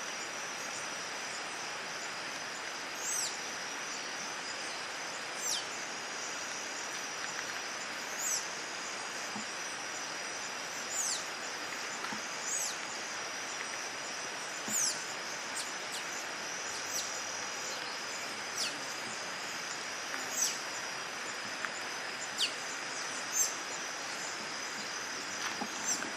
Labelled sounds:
Sayaca Tanager (Thraupis sayaca)
- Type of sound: call